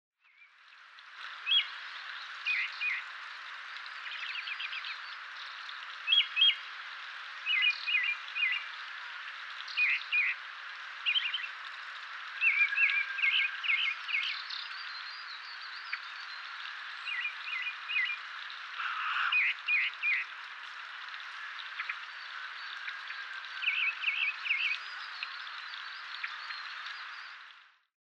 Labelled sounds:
White-collared Blackbird (Turdus albocinctus)
- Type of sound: song
- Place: Lower Mandala road, Arrunachal Pradesh, India
- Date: 2018-04-05 17:30
- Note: ID certainty 70%. ID based on repetitive notes. Elevation somewhat lower than expected though